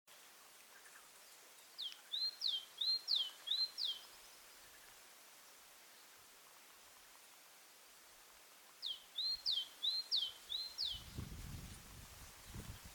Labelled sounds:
Great Tit (Parus major)
- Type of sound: song
- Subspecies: bokharensis
- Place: Topar lakes, Topar, Almaty Province, Kazakhstan
- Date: 2009-05-16 16:00